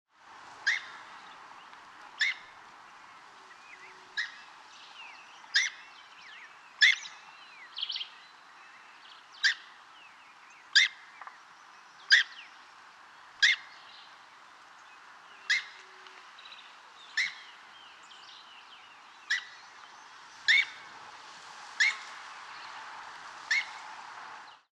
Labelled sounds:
Spot-winged Falconet (Spiziapteryx circumcincta)